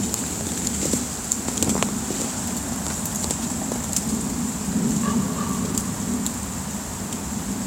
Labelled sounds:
Northern Raven (Corvus corax)
- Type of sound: call, flight call
- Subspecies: corax
- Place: Płaza Dolna II. (near Płaza), Powiat chrzanowski, Małopolskie, Poland
- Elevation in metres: 360
- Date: 2022-10-30 11:30
- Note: flying above mixed forest. Normalised -0,6 dB on Audacity